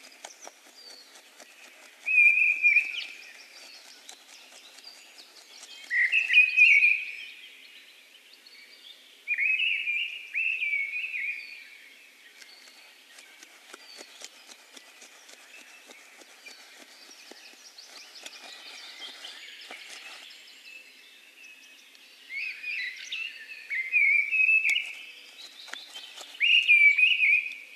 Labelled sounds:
Mistle Thrush (Turdus viscivorus)
- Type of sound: song